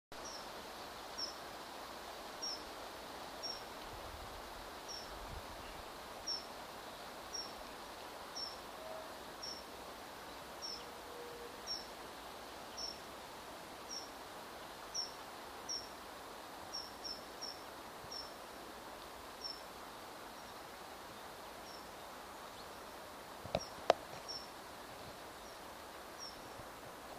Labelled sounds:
Dunnock (Prunella modularis)
- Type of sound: call
- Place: Lublin, Lublin County, Lublin Voivodeship, Poland
- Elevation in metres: 200
- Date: 2013-10-02 08:00